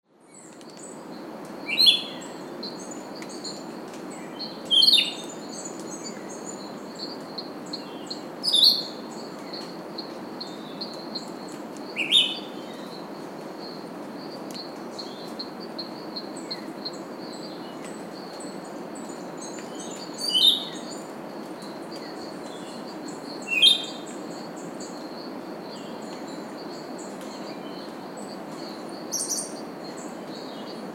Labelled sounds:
Andean Solitaire (Myadestes ralloides)
- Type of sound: song
- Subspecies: venezuelensis
- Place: Parque Nacional Podocarpus, San Francisco, Zamora Chinchipe, Ecuador
- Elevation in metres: 2200
- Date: 2013-12-11 17:45
- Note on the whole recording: Registrado dentro de un bosque montano de las estribaciones orientales de Los Andes del sur del Ecuador, esta especie es muy común en este sector